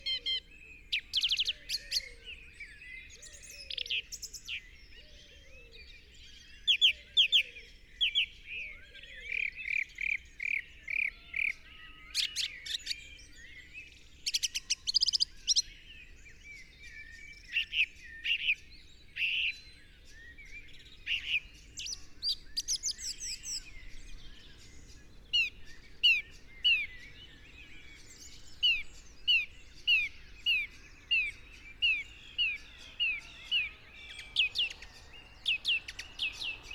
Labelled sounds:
Song Thrush (Turdus philomelos)
- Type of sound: song
- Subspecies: clarkei
- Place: Ryedale District (near Helperthorpe), North Yorkshire, England, United Kingdom
- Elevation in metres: 80
- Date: 2018-03-30 05:05